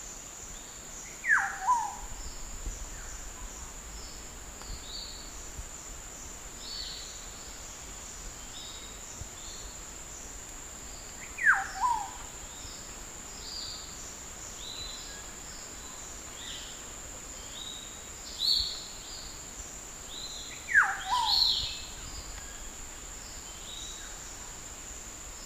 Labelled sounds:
Sao Tome Oriole (Oriolus crassirostris)
- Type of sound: song
- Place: Monte Carmo, Sao Tome
- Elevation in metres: 130
- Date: 2016-08-12 10:00